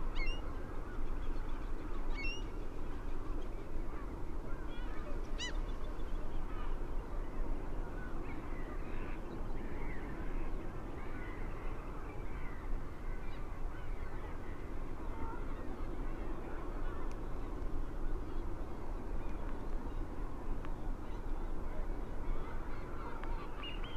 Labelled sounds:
Common Gull (Larus canus)